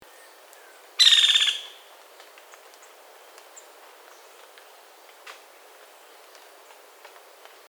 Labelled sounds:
Crimson-mantled Woodpecker (Colaptes rivolii)
- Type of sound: call
- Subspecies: brevirostris
- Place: Reserva Tapichalaca, Valladolid, Zamora-Chinchipe, Ecuador
- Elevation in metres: 2200
- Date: 2007-12-28 15:30
- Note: call given in response to another individual further away